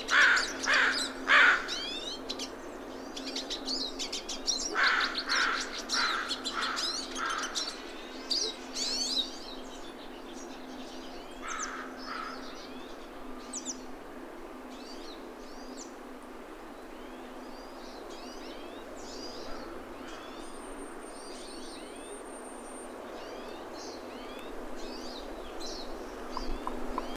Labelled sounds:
Pine Siskin (Spinus pinus)